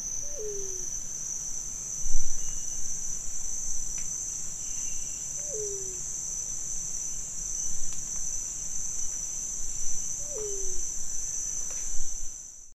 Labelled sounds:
Russet-crowned Quail-Dove (Zentrygon goldmani)
- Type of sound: song